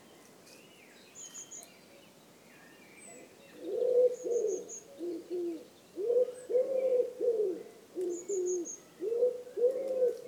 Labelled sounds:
Common Wood Pigeon (Columba palumbus)
- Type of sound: song